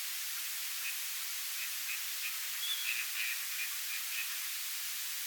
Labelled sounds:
Gadwall (Mareca strepera)
- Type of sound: nocturnal flight call
- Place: Bremerhaven, Bremen, Germany
- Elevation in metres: 10
- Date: 2020-11-14 01:30